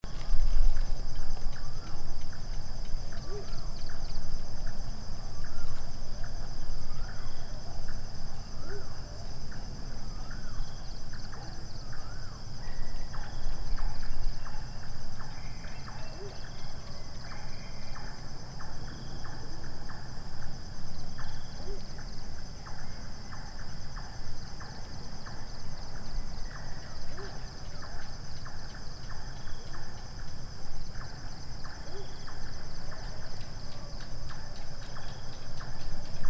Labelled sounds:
Spotted Wood Owl (Strix seloputo)
- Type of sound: song
- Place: Ko Phra Thong Island Nature Resort, Thailand
- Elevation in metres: 10
- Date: 2016-02-18 06:10
- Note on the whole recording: Same individual as in XC365388. Bird recorded from lodge grounds pre-dawn. Signal amplified several dB